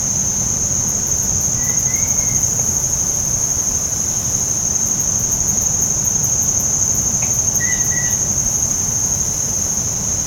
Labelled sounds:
Blue Jay (Cyanocitta cristata)
- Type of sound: call
- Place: Ernest Oros Nature Preserve, Avenel, New Jersey, United States
- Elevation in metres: 0
- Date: 2020-08-08 07:30
- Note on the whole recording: Freshwater marsh